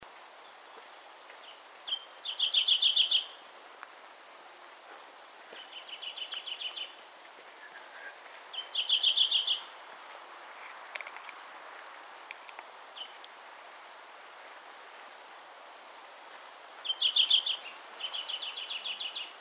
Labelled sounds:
Olive Warbler (Peucedramus taeniatus)
- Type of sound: song
- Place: Cerro San Felipe, Oaxaca, Mexico
- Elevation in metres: 2900
- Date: 2015-01-27 11:00
- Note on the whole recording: Natural song from a bird perched about 8m up in pine-dougfir forest